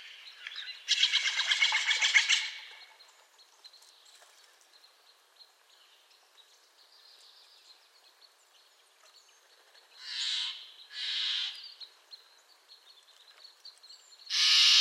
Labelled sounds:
Steller's Jay (Cyanocitta stelleri)
- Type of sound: call